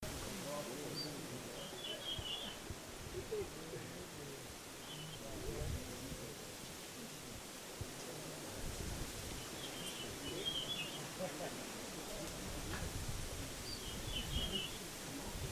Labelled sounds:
Archer's Ground Robin (Cossypha archeri)
- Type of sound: song
- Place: Volcanoes National Park, Rwanda
- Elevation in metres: 2700
- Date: 2018-01-23 11:00